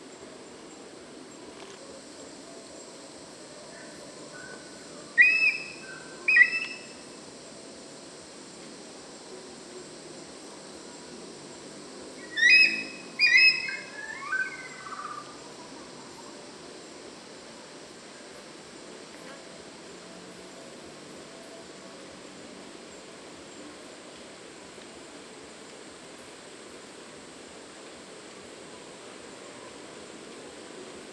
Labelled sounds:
Dusky Megapode (Megapodius freycinet)
- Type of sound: song